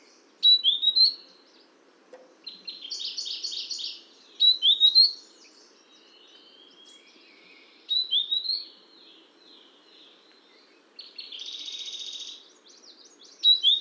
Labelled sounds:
Grey-headed Canary-flycatcher (Culicicapa ceylonensis)
- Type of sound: song
- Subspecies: calochrysea
- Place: Hu Ping Shan NNR, Hunan province, China
- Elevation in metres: 1900
- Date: 2017-05-27 15:30